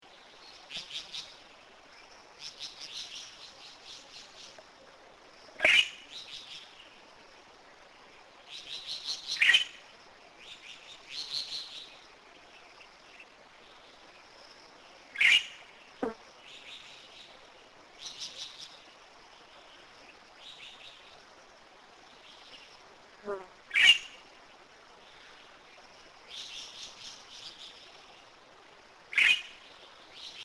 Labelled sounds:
Splendid Starling (Lamprotornis splendidus)
- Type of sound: call
- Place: Botanical Gardens, University of Ghana, Accra, Ghana
- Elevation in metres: 70
- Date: 2013-07-02 08:00
- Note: calling from high in tree